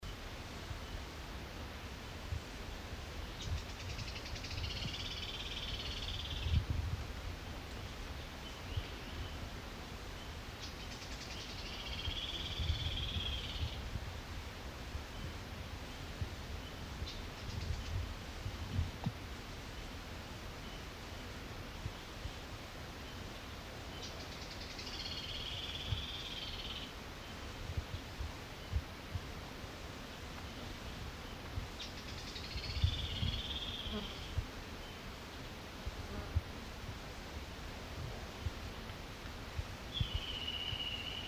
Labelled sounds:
Trilling Gnatwren (Ramphocaenus melanurus)
- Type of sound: song
- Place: Rio Bravo Research Area, Orange Walk Dist., Belize
- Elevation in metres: 100
- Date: 1994-02-16